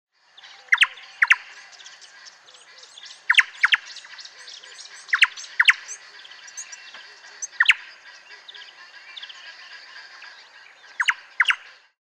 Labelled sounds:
Crimson-breasted Shrike (Laniarius atrococcineus)
- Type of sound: song
- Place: Okavango river area, Rundu, Namibia
- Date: 2016-11-17 7:00